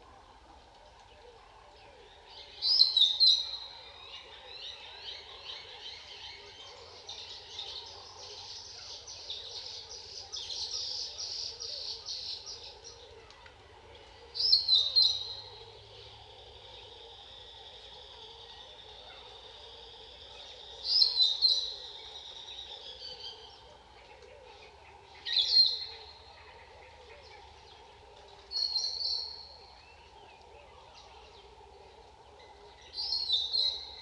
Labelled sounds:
Meyer's Parrot (Poicephalus meyeri)
- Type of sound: call